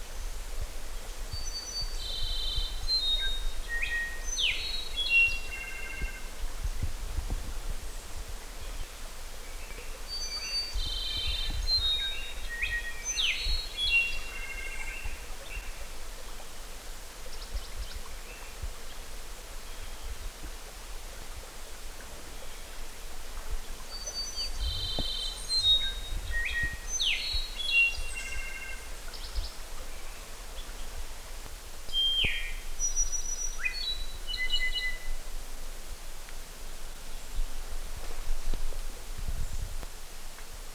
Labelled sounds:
Slate-colored Solitaire (Myadestes unicolor)
- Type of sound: Song